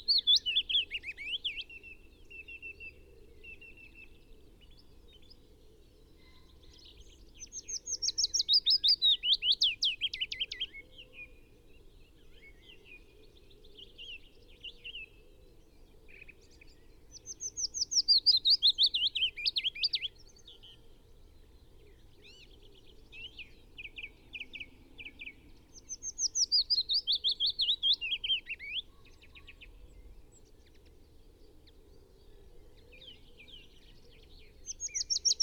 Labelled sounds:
Willow Warbler (Phylloscopus trochilus)
- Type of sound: song